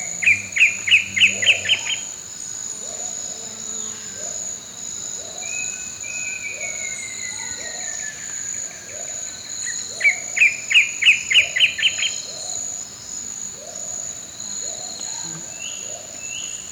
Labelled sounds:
Black Antbird (Cercomacroides serva)
- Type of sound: song